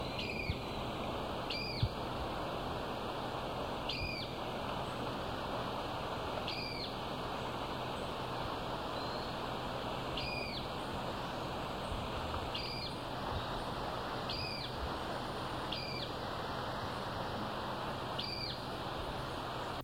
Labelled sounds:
Spotted Woodcreeper (Xiphorhynchus erythropygius)
- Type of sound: call
- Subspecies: aequatorialis
- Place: Finca Cuatro Rios, San Miguel de Los Bancos, Pichincha, Ecuador
- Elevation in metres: 800
- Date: 2001-05-03 11:30